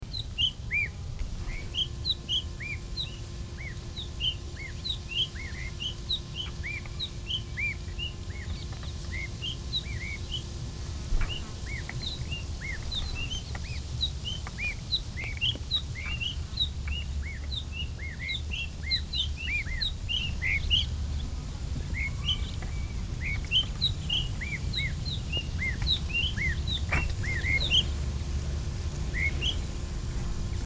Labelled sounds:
Rufous-necked Laughingthrush (Pterorhinus ruficollis)
- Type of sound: song
- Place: Dibru-Saikhowa NP, Assam, India
- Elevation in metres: 160
- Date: 2012-04-15 09:45
- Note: One of 4-5 birds in small bushes in a large area of elephant grass